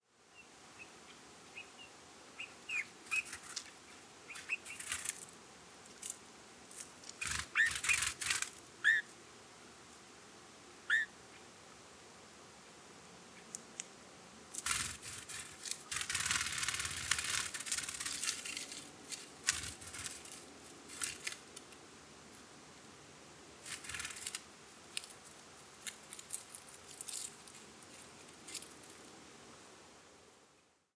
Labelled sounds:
Eurasian Bullfinch (Pyrrhula pyrrhula)
- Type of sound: call
- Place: Bullmark, Umeå Municipality, Västerbotten County, Sweden
- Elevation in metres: 70
- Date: 2022-11-16 14:30